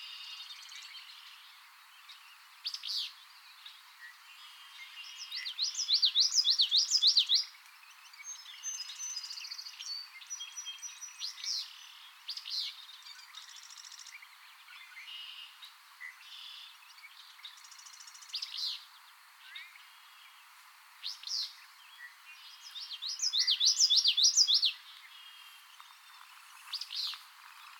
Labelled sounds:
Common Yellowthroat (Geothlypis trichas)
- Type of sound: call